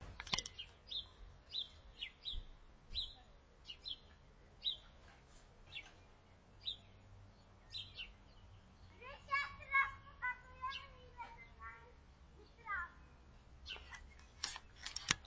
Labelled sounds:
House Sparrow (Passer domesticus)
- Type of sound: call, song
- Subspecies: domesticus
- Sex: female, male
- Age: adult
- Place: Iskierka (near Kęty), Powiat oświęcimski, Małopolskie, Poland
- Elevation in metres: 280
- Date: 2021-03-30 18:45
- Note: in the hedge